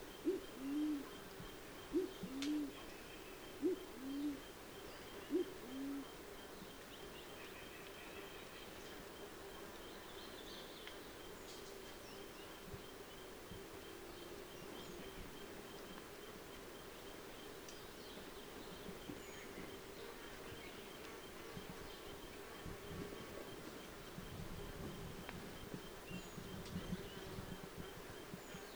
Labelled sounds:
Band-tailed Pigeon (Patagioenas fasciata)
- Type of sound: song